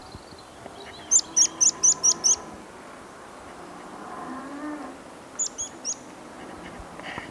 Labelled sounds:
Meadow Pipit (Anthus pratensis)
- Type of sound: flight call
- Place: Cork, County Cork, Ireland
- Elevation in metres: 220
- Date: 2017-10-28 12:00
- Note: Bird calling as it flew overhead